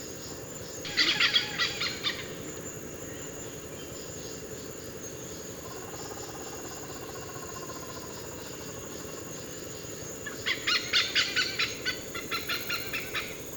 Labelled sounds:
Oriental Pied Hornbill (Anthracoceros albirostris)
- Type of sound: call
- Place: Cat Tien National Park, Cochinchina, Vietnam
- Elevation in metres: 70
- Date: 2012-12-31 17:27